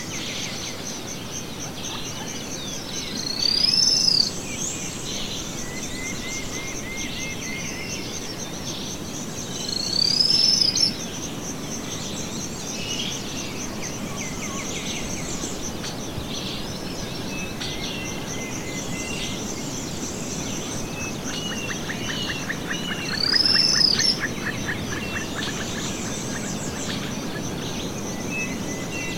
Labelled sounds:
Plain Inezia (Inezia inornata)
- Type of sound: song